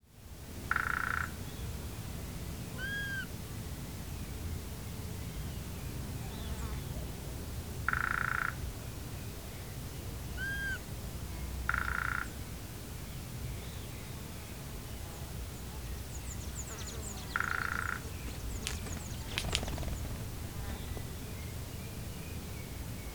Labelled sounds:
Swainson's Flycatcher (Myiarchus swainsoni)
- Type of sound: call
- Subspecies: swainsoni
- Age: adult
- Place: Serra dos Cocais, Valinhos, São Paulo, Brazil
- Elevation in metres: 800
- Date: 2020-09-06 10:00